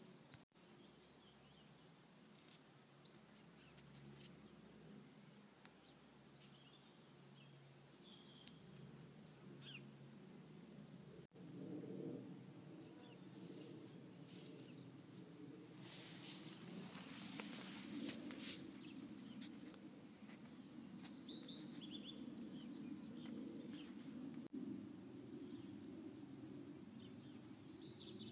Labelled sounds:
Cirl Bunting (Emberiza cirlus)